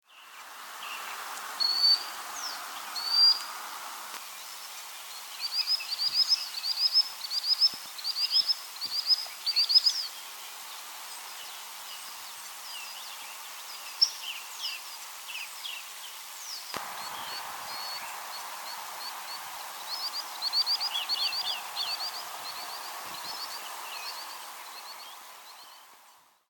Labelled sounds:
Common Sandpiper (Actitis hypoleucos)
- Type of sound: alarm call, call, song
- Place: Tollsträsket, Kirkkonummi, Uusimaa, Finland
- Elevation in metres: 10
- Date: 2014-05-01 07:16